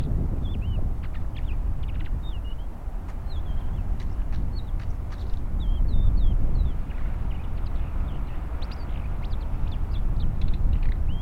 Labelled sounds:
Desert Wheatear (Oenanthe deserti)
- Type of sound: song
- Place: Isles of Scilly, England, United Kingdom
- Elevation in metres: 0
- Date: 2015-03-25 13:30
- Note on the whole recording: Recording not modified. Bird sub singing from boulder on sandy beach - recording spoiled by wind noise. Easily aged as a first winter abrading towards first summer